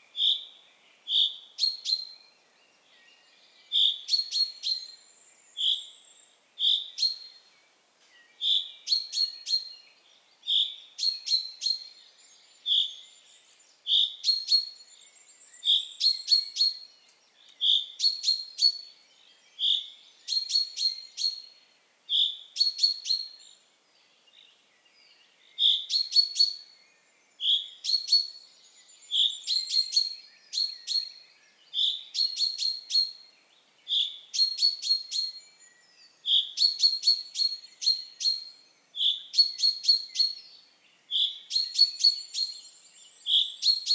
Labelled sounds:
Common Chaffinch (Fringilla coelebs)